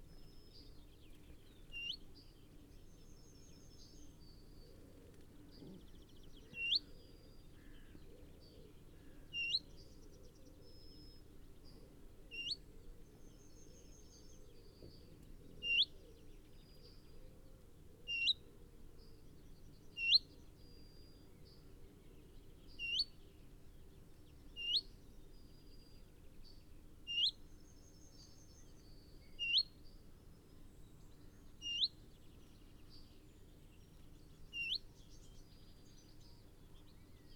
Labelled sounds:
Willow Warbler (Phylloscopus trochilus)
- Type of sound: call